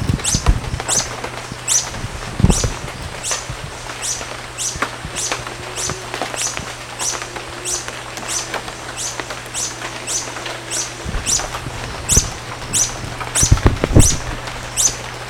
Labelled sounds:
Long-billed Hermit (Phaethornis longirostris)